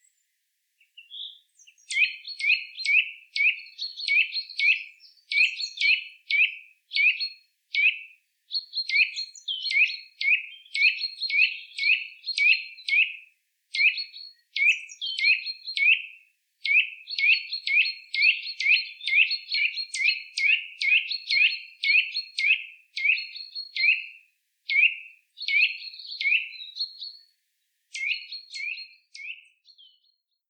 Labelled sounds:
Eurasian Nuthatch (Sitta europaea)